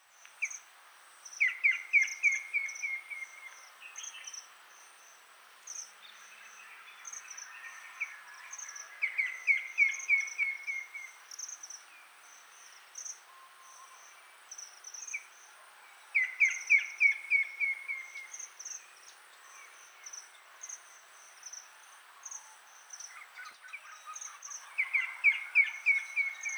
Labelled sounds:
Blue-breasted Kingfisher (Halcyon malimbica)
- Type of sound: song
- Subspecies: torquata
- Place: Le Firdou, Kolda, Casamance, Senegal
- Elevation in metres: 10
- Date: 2019-05-16 08:00